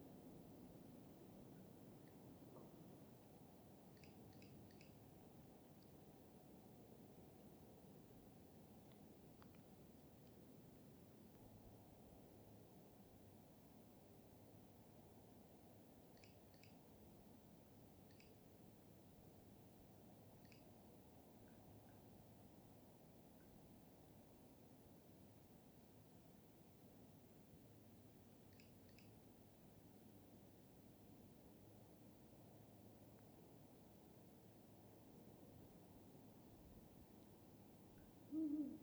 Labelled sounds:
Ural Owl (Strix uralensis)
- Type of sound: call